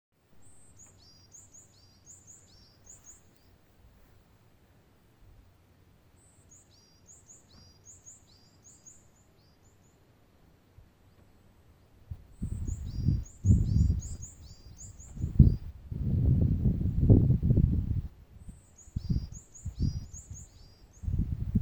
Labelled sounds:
Varied Tit (Sittiparus varius)
- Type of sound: song
- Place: Kin, Okinawa Prefecture, Japan
- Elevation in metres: 100
- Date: 2023-01-05 16:00